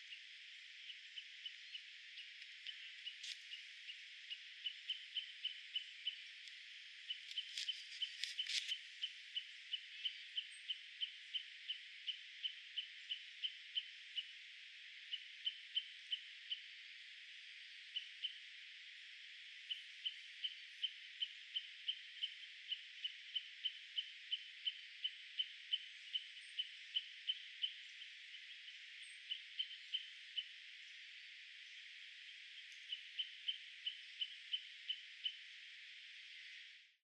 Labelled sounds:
Smoke-colored Pewee (Contopus fumigatus)
- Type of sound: song